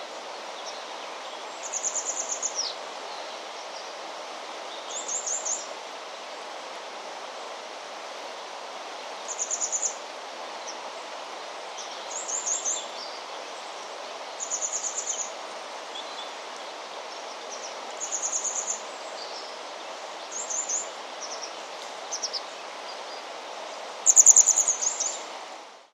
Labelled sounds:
Grey Wagtail (Motacilla cinerea)